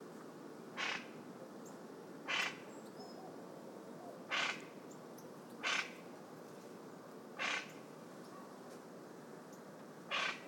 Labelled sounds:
Plain Chachalaca (Ortalis vetula)
- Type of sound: call
- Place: Santa Cruz-Ostional, Guanacaste Province, Costa Rica
- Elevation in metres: 70
- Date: 2018-03-11 16:00